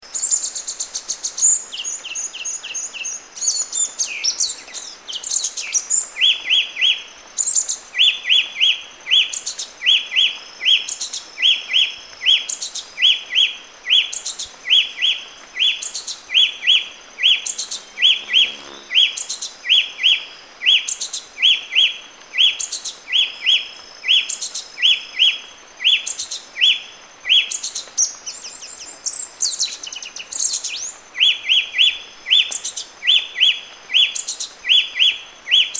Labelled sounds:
Ochre-breasted Tanager (Chlorothraupis stolzmanni)
- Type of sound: call, song
- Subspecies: dugandi
- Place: La Union Road, 6.5 km NW of Alto Tambo, Esmeraldas, Ecuador
- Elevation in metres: 650
- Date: 2013-05-10 14:23